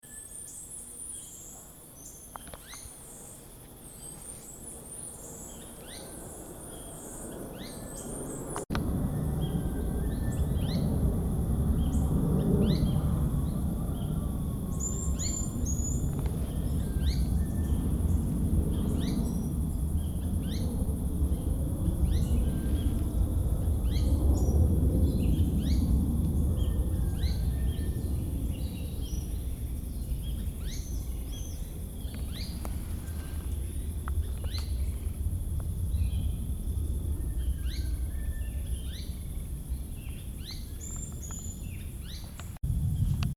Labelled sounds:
Azara's Spinetail (Synallaxis azarae)
- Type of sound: song
- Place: Parque Natural Chicaque, Cundinamarca, Colombia
- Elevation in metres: 2600
- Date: 2019-11-19 09:30
- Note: Montane cloudforest with dense tangled lower vegetation, bird unseen in poor light